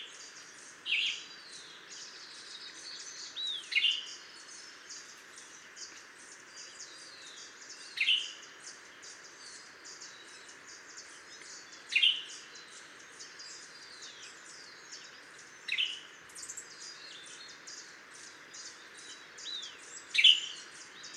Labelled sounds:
Flame-colored Tanager (Piranga bidentata)
- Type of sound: song